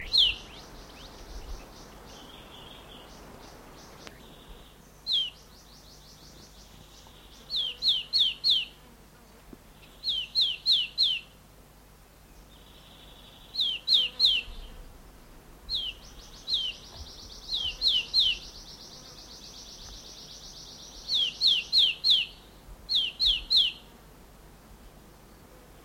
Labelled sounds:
Green Shrike-babbler (Pteruthius xanthochlorus)
- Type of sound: song
- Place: Wolong, China
- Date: 1999-06-05
- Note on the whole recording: Previously published on AVoCet as AV5551. Certainty: slightly less than 100%. ID determined by: not specifically indicated; recordist normally sees birds recorded and indicates if any question. GPS: xeno-canto